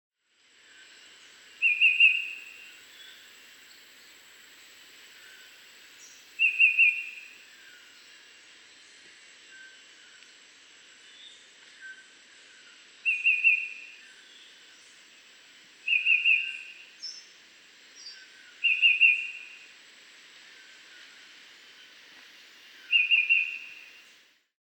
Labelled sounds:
Green Shrike-Vireo (Vireolanius pulchellus)
- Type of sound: song
- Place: Pipeline road, Panama
- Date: 2015-02-25 8:00